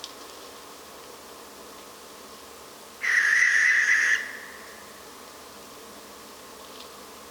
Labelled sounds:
Western Barn Owl (Tyto alba)
- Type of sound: nocturnal flight call
- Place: Premià de Mar, Spain
- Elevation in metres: 0
- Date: 2021-03-26 02:30